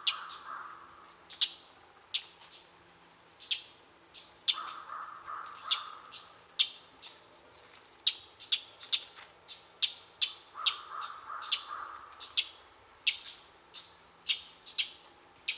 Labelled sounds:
Common Yellowthroat (Geothlypis trichas)
- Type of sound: call